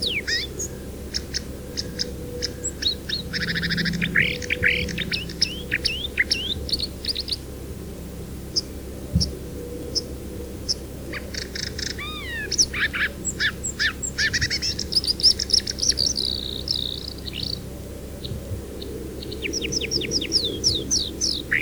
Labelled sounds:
Marsh Warbler (Acrocephalus palustris)